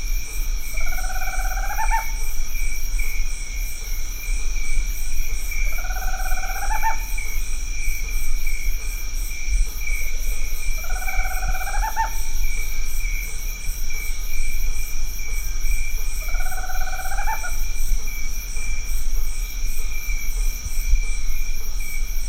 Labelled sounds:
Tropical Screech Owl (Megascops choliba)
- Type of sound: song